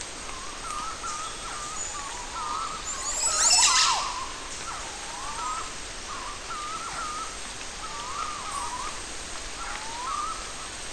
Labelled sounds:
Purple-throated Fruitcrow (Querula purpurata)
- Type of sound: song
- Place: La Selva CR, Heredia 0 -, Costa Rica
- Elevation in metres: 200
- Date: 1991-12-25 08:00